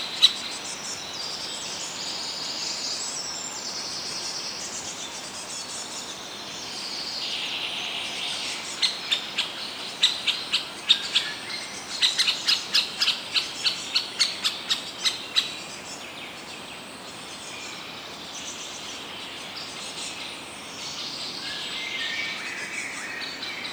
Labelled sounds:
Great Spotted Woodpecker (Dendrocopos major)
- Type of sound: call